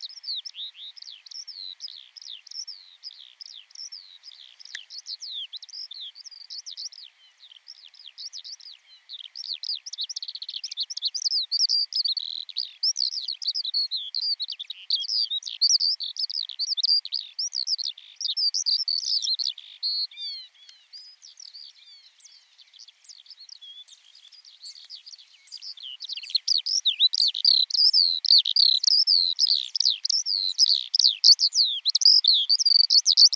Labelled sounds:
Eurasian Skylark (Alauda arvensis)
- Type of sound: song